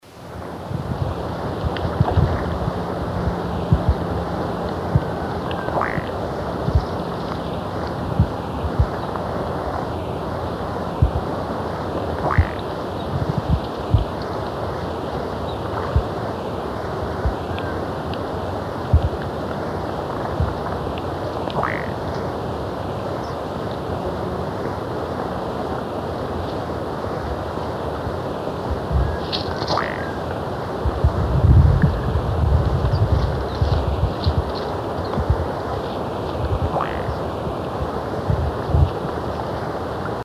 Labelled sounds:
Andean Duck (Oxyura ferruginea)
- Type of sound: song
- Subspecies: ferruginea
- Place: Azuay: Laguna Llaviuco, Cajas plateau, Ecuador
- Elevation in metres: 3150
- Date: 2001-06-02 16:55